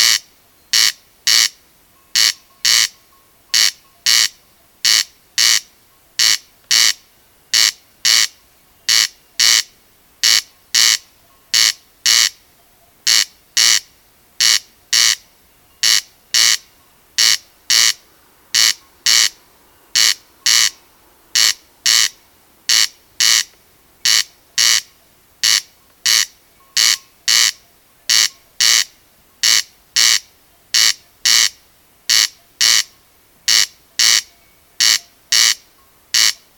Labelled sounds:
Corn Crake (Crex crex)
- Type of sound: song